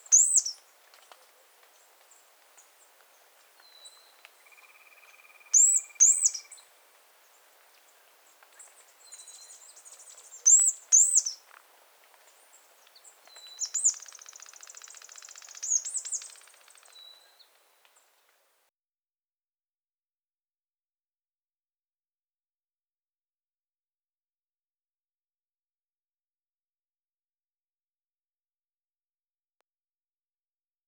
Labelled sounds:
Tawny-rumped Tyrannulet (Phyllomyias uropygialis)
- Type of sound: song